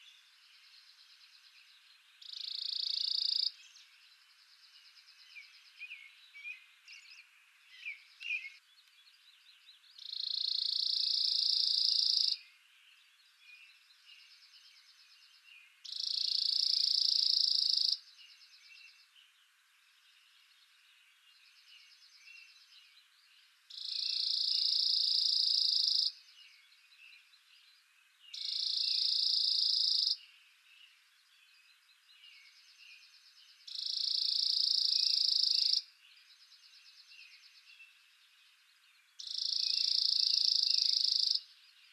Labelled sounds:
Chipping Sparrow (Spizella passerina)
- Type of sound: song